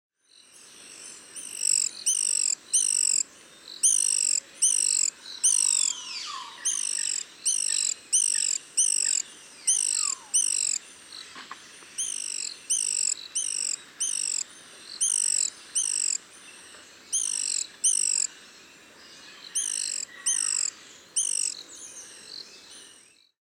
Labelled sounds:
Violet-bellied Hummingbird (Chlorestes julie)
- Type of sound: song
- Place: Fort Sherman - San Lorenzo road, Panama
- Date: 2015-03-06 06:00